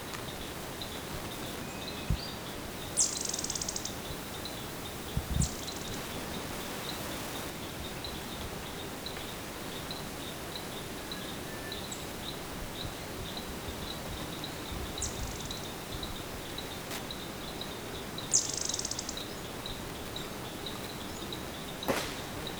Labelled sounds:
Cinnamon Flycatcher (Pyrrhomyias cinnamomeus)
- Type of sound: song